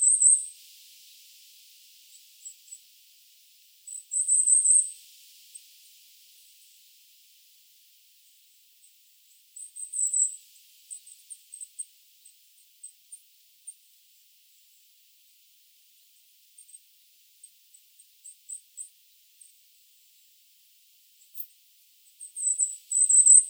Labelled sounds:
Goldcrest (Regulus regulus)
- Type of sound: call